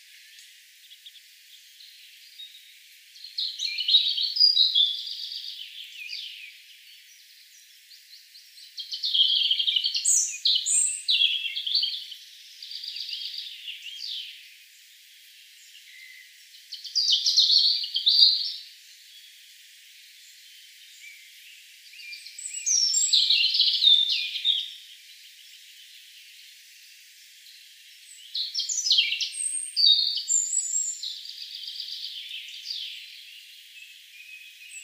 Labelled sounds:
European Robin (Erithacus rubecula)
- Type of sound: song